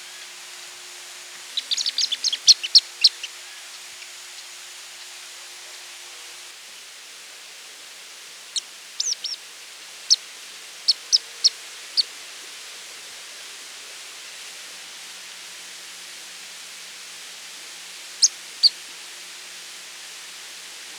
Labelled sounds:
River Tyrannulet (Serpophaga hypoleuca)
- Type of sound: call, duet, song
- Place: Rio Araguaia, Parque Estadual do Cantão, Pium, Tocantins, Brazil
- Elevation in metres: 160
- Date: 2000-01-15 9:35
- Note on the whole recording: DCB 299-6